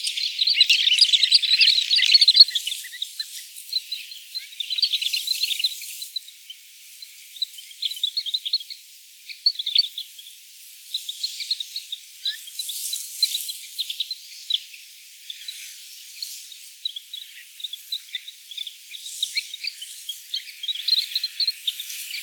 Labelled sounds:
Little Stint (Calidris minuta)
- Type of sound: flight call
- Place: Hyères, Var, Provence-Alpes-Côte d'Azur, France
- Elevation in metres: 0
- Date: 2017-04-28 18:30